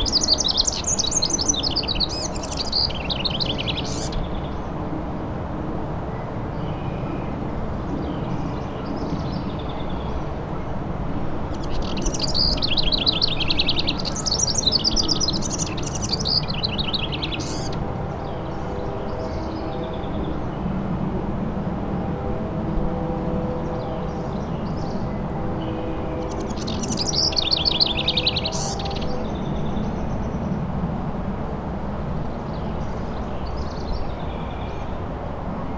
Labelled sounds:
House Wren (Troglodytes aedon)
- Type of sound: song